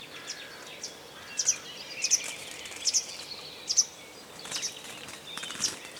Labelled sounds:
White Wagtail (Motacilla alba)
- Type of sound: call
- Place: Arrondissement de Montbard (near Pouillenay), Côte-d'Or, Bourgogne-Franche-Comté, France
- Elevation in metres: 380
- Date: 2023-05-04 06:30